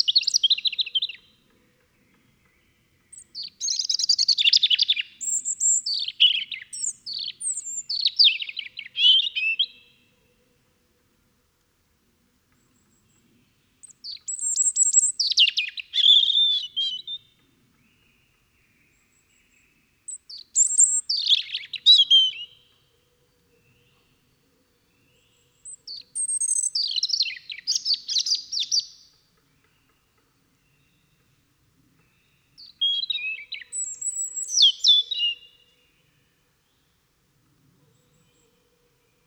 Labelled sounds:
European Robin (Erithacus rubecula)
- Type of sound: song